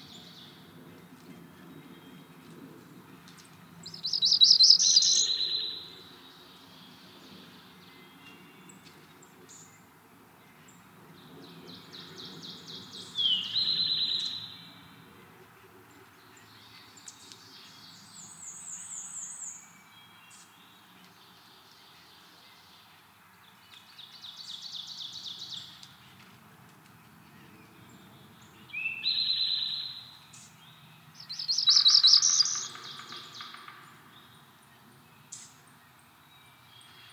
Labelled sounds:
Northern Parula (Setophaga americana)
- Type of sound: song